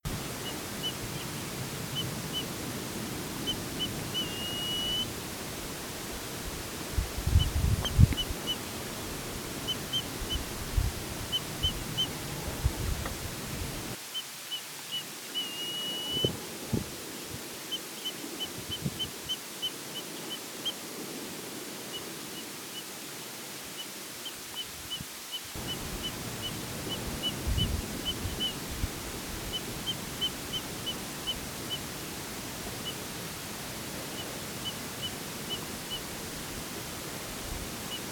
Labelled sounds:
Double-banded Courser (Rhinoptilus africanus)
- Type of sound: call
- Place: Cradock, Stormberg District, Eastern Cape, South Africa
- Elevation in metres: 1000
- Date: 2015-08-01 13:30
- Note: Soft contact calls given by a single adult in response to playback. Playback was used to lure the bird closer for photographic purposes